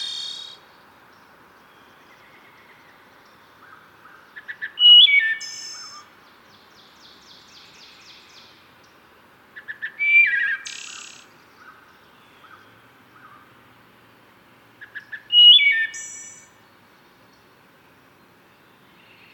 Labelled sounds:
Wood Thrush (Hylocichla mustelina)
- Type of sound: song